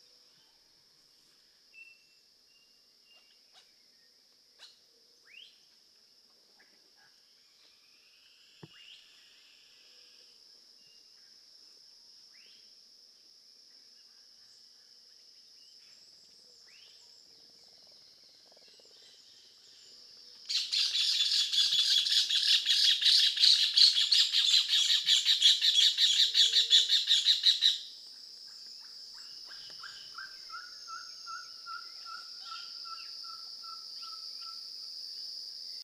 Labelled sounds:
Rufous Hornero (Furnarius rufus)